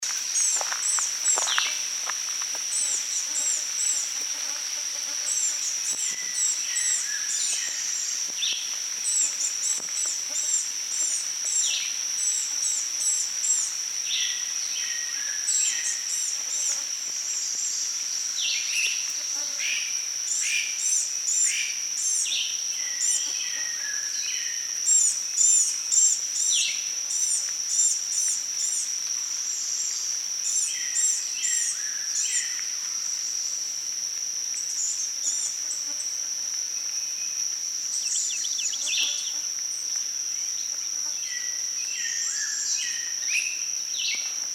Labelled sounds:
Blue-grey Gnatcatcher (Polioptila caerulea)
- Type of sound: call
- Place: Sherbourne NWR, Whiskey Bay Rd, Iberville Par., LA, United States
- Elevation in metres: 10
- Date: 2013-06-04 08:00
- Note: Natural calls (and song?) from a bird about 15m up in poplar amid sycamore-poplar-oak bottomland forest